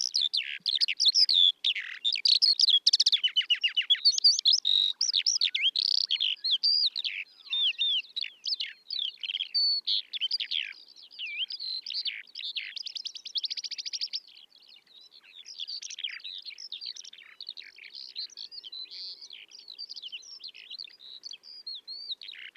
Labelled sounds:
Eurasian Skylark (Alauda arvensis)
- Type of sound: song